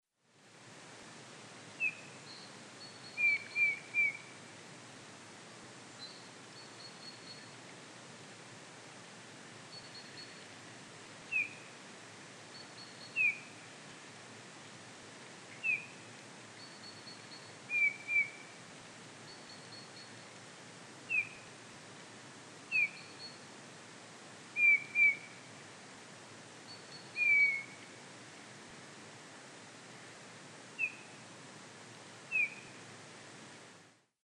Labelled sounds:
Eurasian Bullfinch (Pyrrhula pyrrhula)
- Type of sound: song
- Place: Fiby Urskog, Uppland, Sweden
- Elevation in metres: 70
- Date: 2013-03-07 09:15